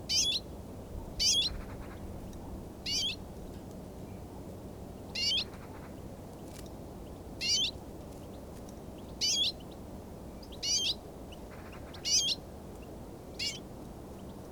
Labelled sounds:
Common Redpoll (Acanthis flammea)
- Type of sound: call